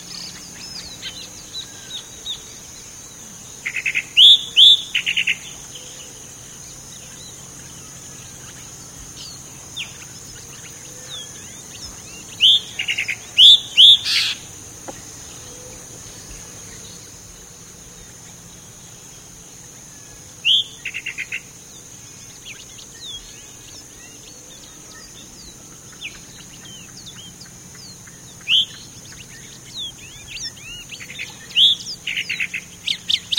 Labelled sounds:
White-banded Mockingbird (Mimus triurus)
- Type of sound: song